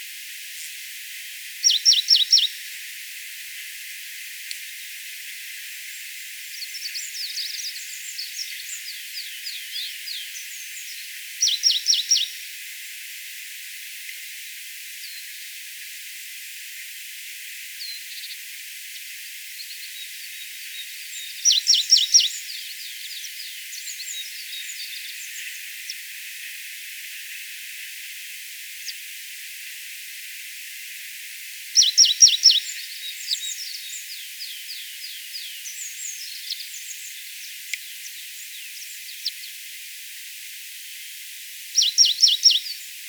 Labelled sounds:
Dusky Warbler (Phylloscopus fuscatus)
- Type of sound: song